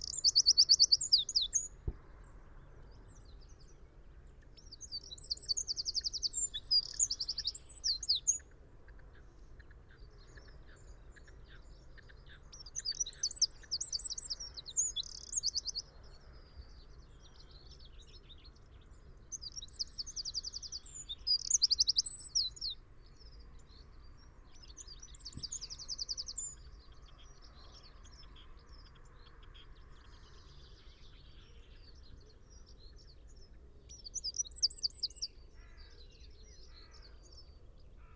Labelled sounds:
Eurasian Wren (Troglodytes troglodytes)
- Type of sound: song